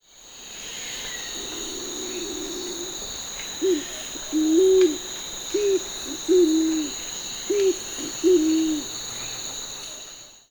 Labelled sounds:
Scaled Pigeon (Patagioenas speciosa)
- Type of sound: song
- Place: Arutam community, Ecuador
- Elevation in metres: 950
- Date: 2015-02-13 16:30